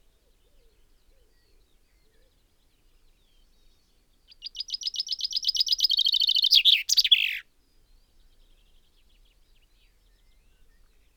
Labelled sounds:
Common Chaffinch (Fringilla coelebs)
- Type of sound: song